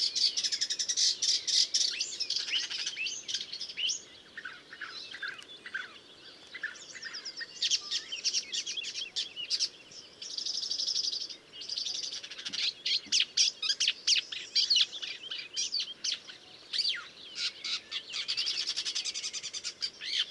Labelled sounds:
Woodchat Shrike (Lanius senator)
- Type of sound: song